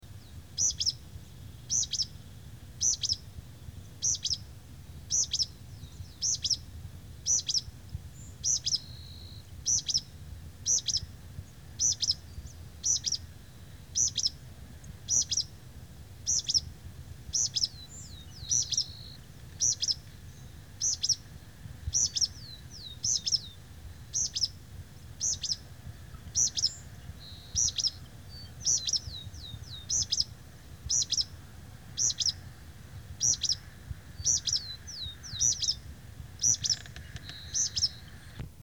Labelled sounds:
Pale-breasted Spinetail (Synallaxis albescens)
- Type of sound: song
- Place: Santo Tomé, La Capital, Santa Fe, Argentina
- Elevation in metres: 20
- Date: 2005-01-02 10:00